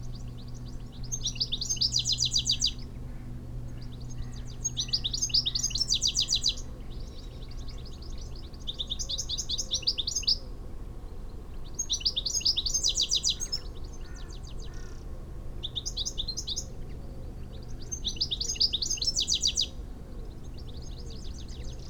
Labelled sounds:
European Goldfinch (Carduelis carduelis)